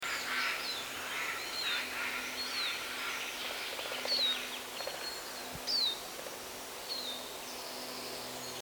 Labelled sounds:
Eurasian Siskin (Spinus spinus)
- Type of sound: call
- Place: Lheebroekerzand, Drenthe, Netherlands
- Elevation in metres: 10
- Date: 2009-03-13